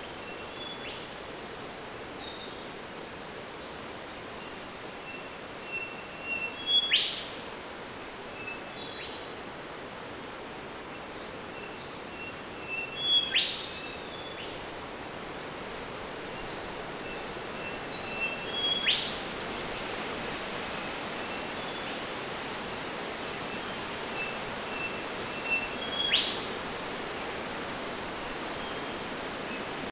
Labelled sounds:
Australian Golden Whistler (Pachycephala pectoralis)
- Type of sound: call